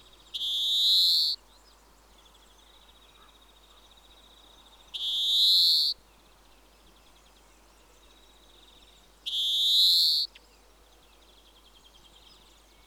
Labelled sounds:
European Greenfinch (Chloris chloris)
- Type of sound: song